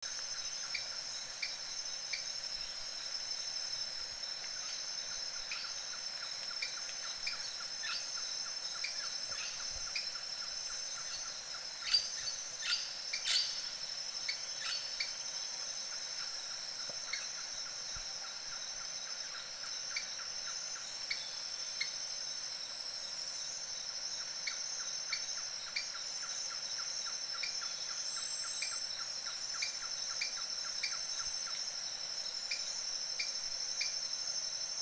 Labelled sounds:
Helmeted Pygmy Tyrant (Lophotriccus galeatus)
- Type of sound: call
- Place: Açailândia, Açailândia, Maranhão, Brazil
- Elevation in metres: 240
- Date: 2019-02-18 06:00